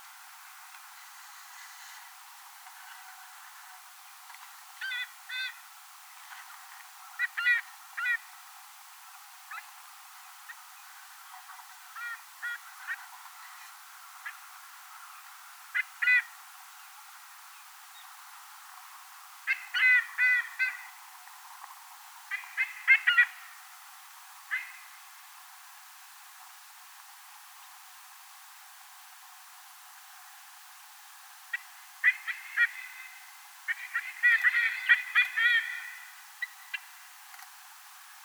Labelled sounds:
White-bellied Sea Eagle (Haliaeetus leucogaster)